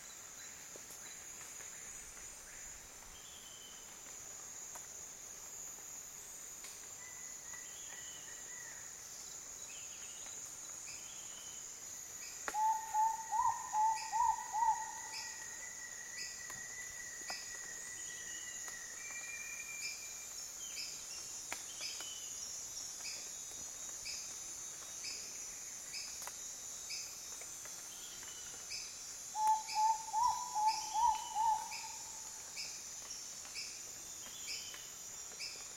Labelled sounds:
Spotted Antpitta (Hylopezus macularius)
- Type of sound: song